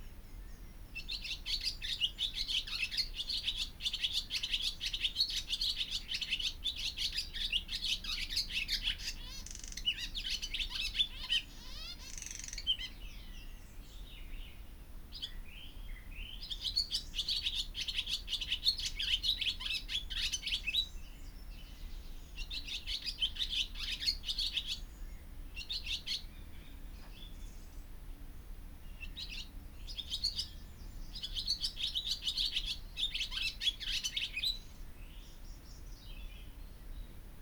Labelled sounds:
Barn Swallow (Hirundo rustica)
- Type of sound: song